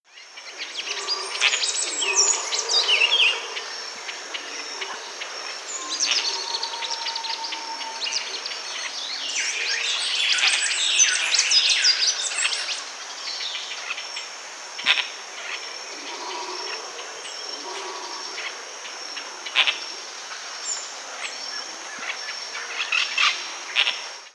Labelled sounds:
Black-tailed Tityra (Tityra cayana)
- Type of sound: song
- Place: Finca La Fortuna, Vereda Caribabare, Tame, Arauca, Colombia
- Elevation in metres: 295
- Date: 2015-03-31 07:00
- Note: Two birds exposed in the subcanopy. ID accurancy: 100%. Habitat: Second growth forest border. Distance to mic: 20 m. Tascam DR-100MKII, Sennheiser ME66. Reference: 150331_2235A